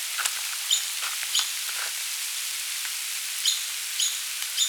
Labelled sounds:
Wedge-tailed Sabrewing (Pampa pampa)
- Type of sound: flight call
- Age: adult
- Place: Parque Dos Ojos, Tulum Municipality, Quintana Roo, Mexico
- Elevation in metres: 10
- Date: 2021-04-09 13:20